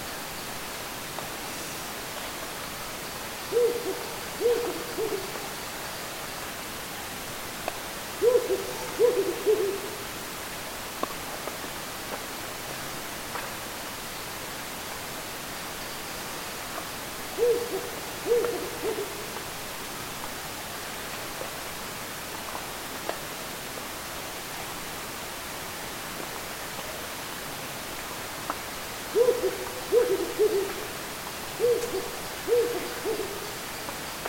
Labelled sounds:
African Wood Owl (Strix woodfordii)
- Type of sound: call